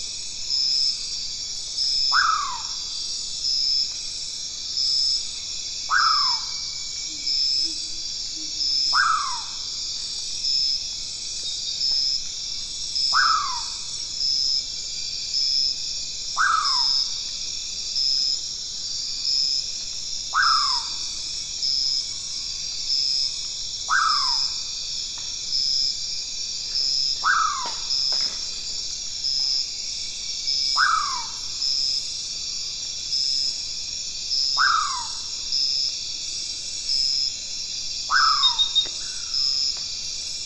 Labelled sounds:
Ocellated Poorwill (Nyctiphrynus ocellatus)
- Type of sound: song
- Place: Manu Wildlife Centre, Madre de Dios, Peru
- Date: 2006-08-06 20:55
- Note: track T931. Habitat: Terra Firme. Weather: Clear. Perch height: ?m. Distance to observer: ?m. Id-ed by: Voice. Sex of main vocalizer: ?. Number vocalizing: 1